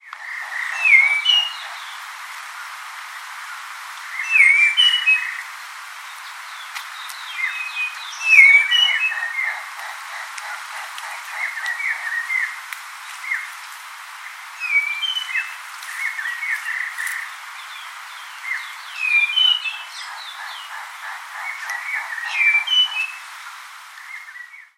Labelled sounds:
Spotted Ground Thrush (Geokichla guttata)
- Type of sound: song
- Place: Wavecrest, Eastern Cape, South Africa
- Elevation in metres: 10
- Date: 2016-10-27 17:48